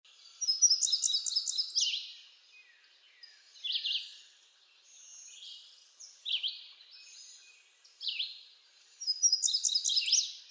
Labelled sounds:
Indigo Bunting (Passerina cyanea)
- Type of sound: song
- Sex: male
- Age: adult
- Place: Greer Crossing Campground, Mark Twain NF, Missouri, United States
- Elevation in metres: 180
- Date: 2023-05-10 06:33
- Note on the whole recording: singing from a high, exposed perch